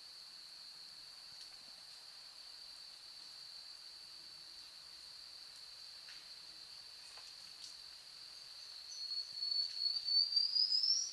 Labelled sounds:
Prairie Warbler (Setophaga discolor)
- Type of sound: song